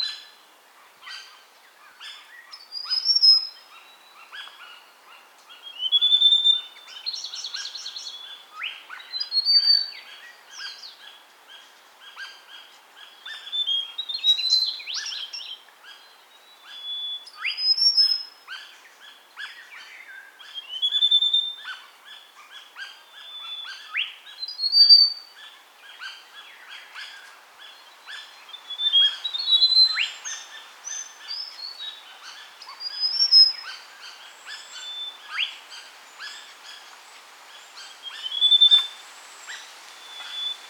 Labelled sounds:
Mountain Tailorbird (Phyllergates cucullatus)